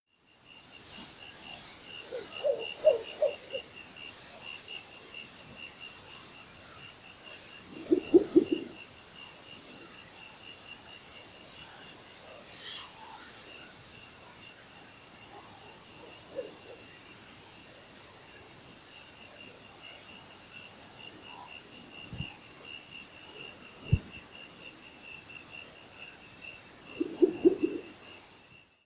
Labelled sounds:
Tawny-browed Owl (Pulsatrix koeniswaldiana)
- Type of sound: song
- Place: Acceso al Parque Provincial Teyú Cuaré, departamento San Ignacio, Misiones, Argentina
- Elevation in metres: 200
- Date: 2019-06-17 19:40